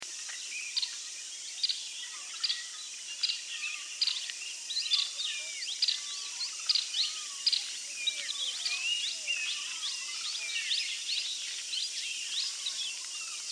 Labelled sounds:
Yellow-crowned Woodpecker (Leiopicus mahrattensis)
- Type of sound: call
- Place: Pale-Velsao, Goa, India
- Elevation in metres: 10
- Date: 2020-05-03 07:30